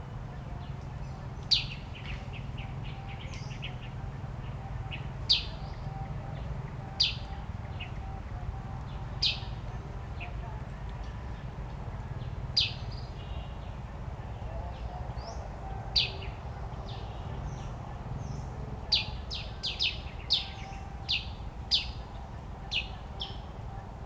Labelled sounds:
Black-headed Bulbul (Brachypodius melanocephalos)
- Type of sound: call
- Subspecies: melanocephalos
- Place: Wat Preah Dak area, Siem Reap, Cambodia
- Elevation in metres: 30
- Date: 2012-01-09 09:49